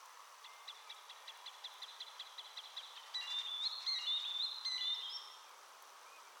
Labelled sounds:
Green Sandpiper (Tringa ochropus)
- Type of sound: song
- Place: Hov, Uppsala, Uppsala län, Sweden
- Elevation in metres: 30
- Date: 2022-06-08 02:00